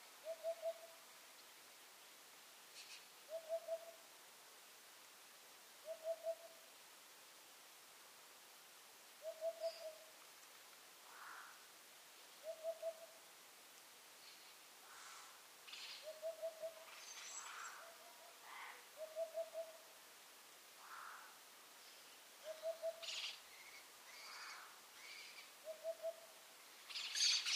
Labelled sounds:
Eurasian Hoopoe (Upupa epops)